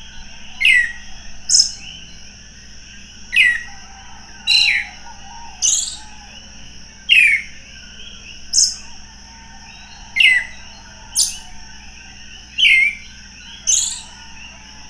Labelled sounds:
Red-legged Thrush (Turdus plumbeus)
- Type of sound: song